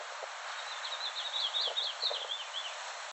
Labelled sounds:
Painted Whitestart (Myioborus pictus)
- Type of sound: song
- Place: Miller Canyon, Cochise County, Arizona, United States
- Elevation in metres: 1800
- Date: 2017-05-21 14:15
- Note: Recording filtered and amplified Bird was singing from canopy above creek in upper Miller Canyon, approximately 3/4 mile above Beatty's Guest Ranch See also